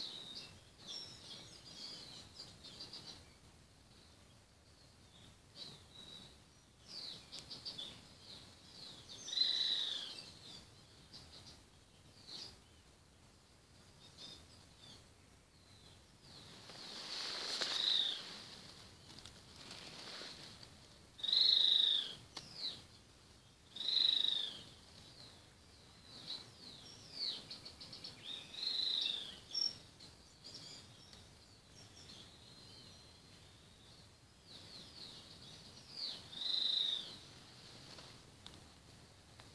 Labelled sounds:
Perija Tapaculo (Scytalopus perijanus)
- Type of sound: call